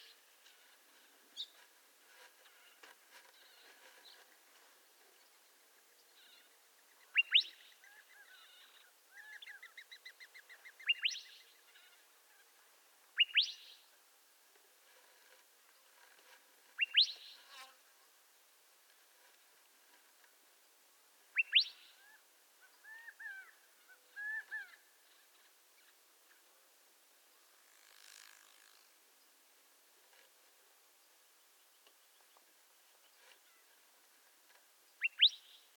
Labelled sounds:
Curve-billed Thrasher (Toxostoma curvirostre)
- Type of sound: call